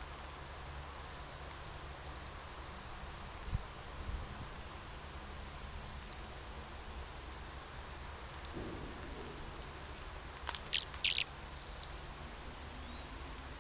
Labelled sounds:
Bohemian Waxwing (Bombycilla garrulus)
- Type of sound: song